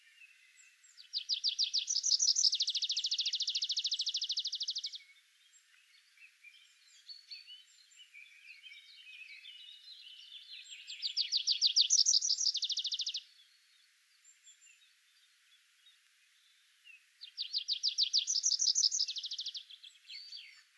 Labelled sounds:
Tree Pipit (Anthus trivialis)
- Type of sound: song
- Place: Technisches Denkmal "Historischer Schieferbergbau Lehesten", Germany
- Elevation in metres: 650
- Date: 2022-05-29 09:30